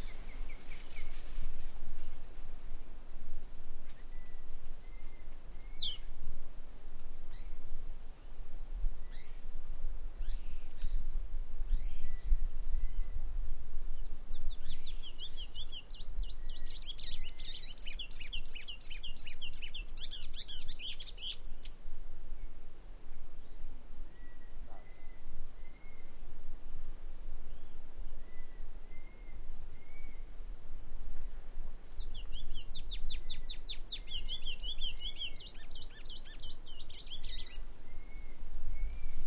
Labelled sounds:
Grey Seedeater (Sporophila intermedia)
- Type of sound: song